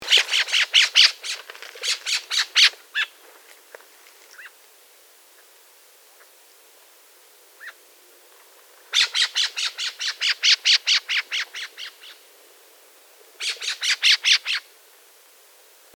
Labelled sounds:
Woodhouse's Scrub Jay (Aphelocoma woodhouseii)
- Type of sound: flight call
- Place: Guadalupe Canyon, Hidalgo Co., New Mexico, United States
- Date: 2009-02-14 08:00